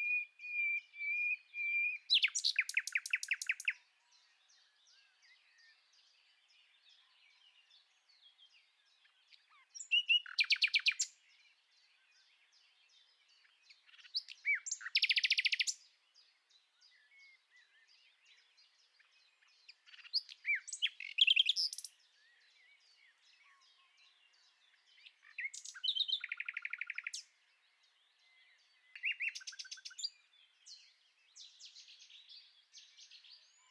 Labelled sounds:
Common Nightingale (Luscinia megarhynchos)
- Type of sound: song